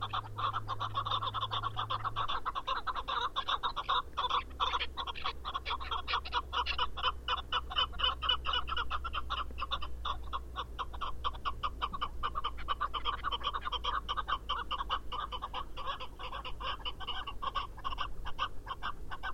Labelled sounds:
Chukar Partridge (Alectoris chukar)